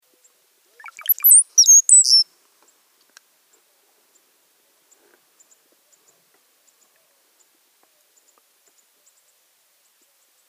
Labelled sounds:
Brown-headed Cowbird (Molothrus ater)
- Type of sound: song
- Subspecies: obscurus
- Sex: male
- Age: adult
- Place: Vekol Wash, Sonoran Desert N.M., Arizona, United States
- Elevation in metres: 600
- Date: 2021-05-23 06:33
- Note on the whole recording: with each gurgle song, spreads it tail a little, lifts its wings a little, and leans forward; male 7 m up on a leafless mesquite, the third such, each taking off after vocalizing and heading south along the wash, like a string of prospecting birds; or it is one bird looping back each time??